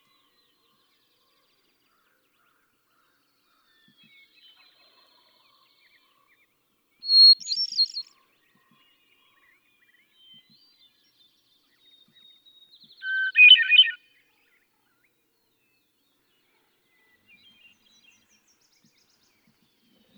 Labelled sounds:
Hermit Thrush (Catharus guttatus)
- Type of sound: song